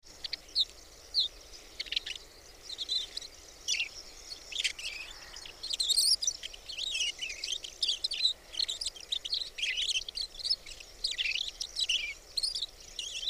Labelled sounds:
Lapland Longspur (Calcarius lapponicus)
- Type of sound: song
- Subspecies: lapponicus
- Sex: male
- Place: Gmina Dąbrówka (near Dąbrówka), wołomiński, mazowieckie, Poland
- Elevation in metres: 90
- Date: 2017-02-02 15:00
- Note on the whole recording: Subsong - communal singing PS. Recording was possible because kindness Mrs Ewa Szczepankiewicz